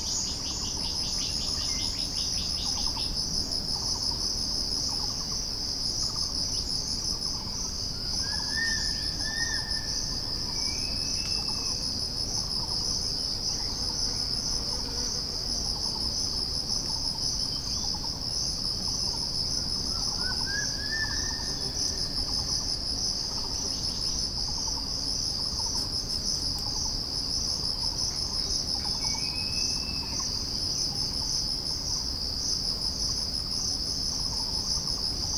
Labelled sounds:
Crested Serpent Eagle (Spilornis cheela)